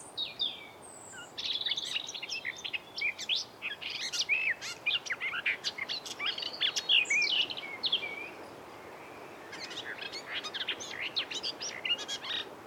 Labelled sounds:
Garden Warbler (Sylvia borin)
- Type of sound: song